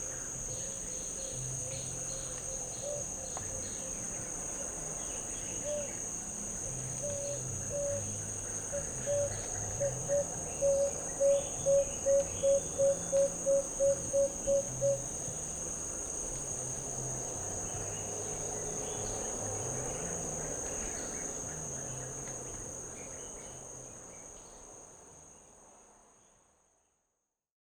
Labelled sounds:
Blue-spotted Wood Dove (Turtur afer)
- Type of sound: song